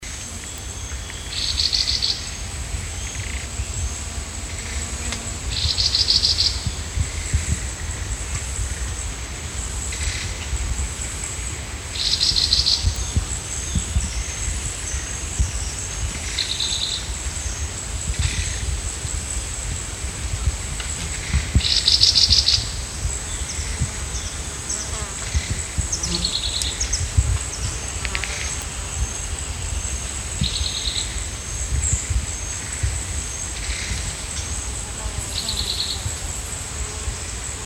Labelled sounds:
Rufous-bellied Euphonia (Euphonia rufiventris)
- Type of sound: call
- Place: Orellana: 'Maxus' road km 37 (27 km SSE Pompeya), Ecuador
- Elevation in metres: 250
- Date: 1994-07-18